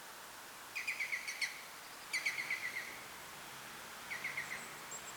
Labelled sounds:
European Green Woodpecker (Picus viridis)
- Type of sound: call
- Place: Bielefeld, Sieben Hügel (near Bielefeld), Detmold, Nordrhein-Westfalen, Germany
- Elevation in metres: 140
- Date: 2021-09-22 07:26